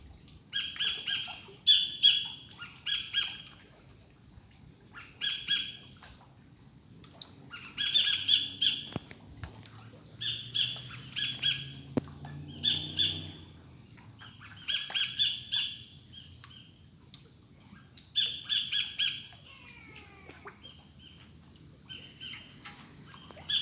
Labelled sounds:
Torresian Kingfisher (Todiramphus sordidus)
- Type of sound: call
- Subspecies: sordidus
- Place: East Point, Darwin Municipality, Northern Territory, Australia
- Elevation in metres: 20
- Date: 2021-10-27 08:11